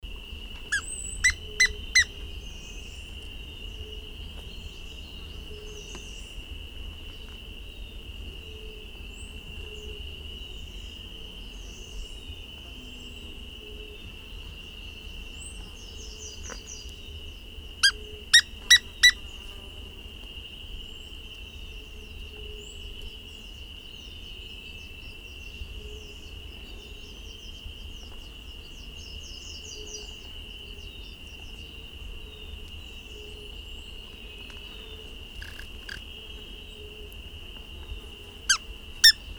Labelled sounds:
Black-throated Tody-Tyrant (Hemitriccus granadensis)
- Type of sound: call
- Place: El Dorado lodge, Cumbre trail, Santa Marta, Magdalena, Colombia
- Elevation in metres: 2100
- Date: 2019-06-02 05:58